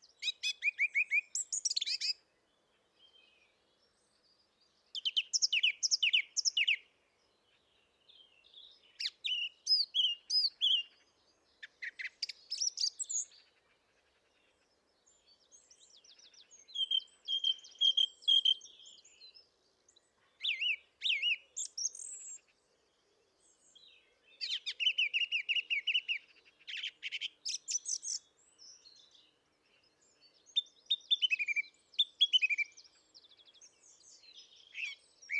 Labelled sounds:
Song Thrush (Turdus philomelos)